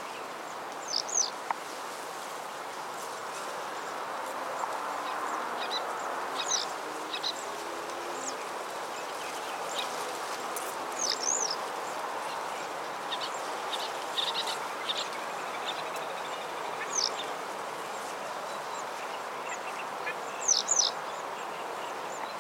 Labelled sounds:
Western Yellow Wagtail (Motacilla flava)
- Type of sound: song